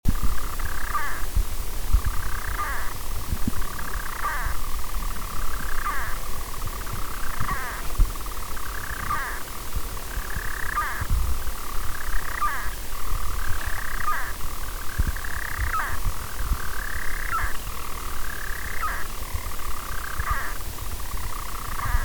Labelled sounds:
European Storm Petrel (Hydrobates pelagicus)
- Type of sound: song
- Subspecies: pelagicus
- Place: Bàgh a' Bhaile, Hiort, Na h-Eileanan an Iar, Scotland, United Kingdom
- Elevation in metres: 40
- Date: 2015-06-17 23:54